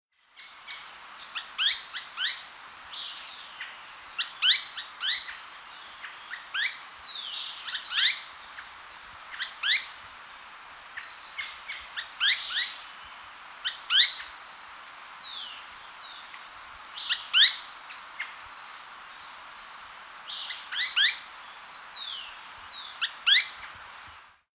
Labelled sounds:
Azara's Spinetail (Synallaxis azarae)
- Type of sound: song
- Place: R.N. Rio Blanco, Caldas, Colombia
- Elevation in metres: 2600
- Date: 2009-12-30 07:00